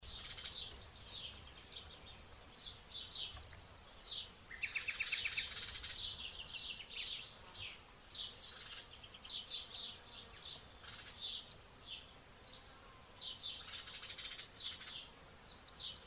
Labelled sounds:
House Sparrow (Passer domesticus)
- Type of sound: alarm call, begging call, call, flight call
- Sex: female, male
- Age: juvenile
- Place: cerca del pantano de la minilla, sevilla, andalucía, Spain
- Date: 2016-06-02
- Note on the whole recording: Parte 26 de 31. Una jornada en una colonia de cría de gorrión común ubicada en el puente que cruza un pequeño arroyo en el campo cerca de una explotación de ganado vacuno. Junto a los gorriones se oyen en segundo plano las especies forestales que comparten este hábitat y también el macho residente de ruiseñor común que vive en la orilla del este arroyo. De vez en cuándo algún depredador hace que todas las aves de la zona prorrumpan en llamadas de alarma. Algún mugido esporádico denota la cercanía de las vacas de esta explotación